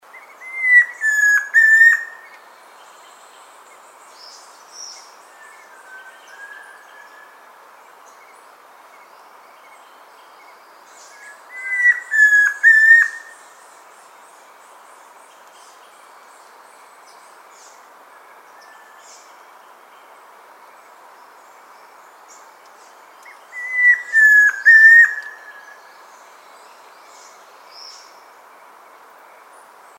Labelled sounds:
Chestnut-crowned Antpitta (Grallaria ruficapilla)
- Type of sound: song
- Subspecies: nigrolineata
- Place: Pico Humboldt Trail, Parque Nacional Sierra Nevada, Mérida, Venezuela
- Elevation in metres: 2500
- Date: 2006-08-14 07:30